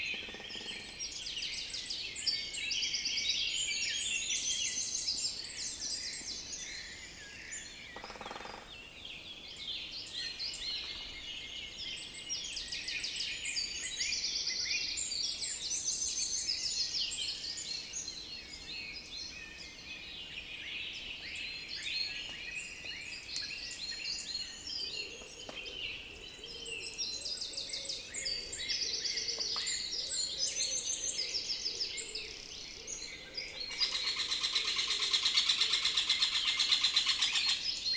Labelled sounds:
Great Spotted Woodpecker (Dendrocopos major)